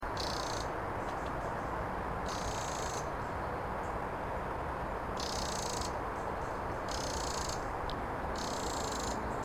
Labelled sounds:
Eurasian Wren (Troglodytes troglodytes)
- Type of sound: call
- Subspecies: troglodytes
- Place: Paris, Arrondissement de Paris, Île-de-France, France
- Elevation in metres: 50
- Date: 2018-08-06 09:30
- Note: A bird calling from undergrowth